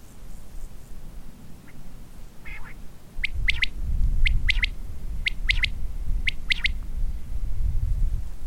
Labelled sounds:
Common Quail (Coturnix coturnix)
- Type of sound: song
- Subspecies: coturnix
- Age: adult
- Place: Diósjenő, Rétság District, Nógrád County, Hungary
- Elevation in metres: 240
- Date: 2015-07-05 01:30
- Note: No modification. This Coturnix coturnix was calling at night in a grassland within open farmland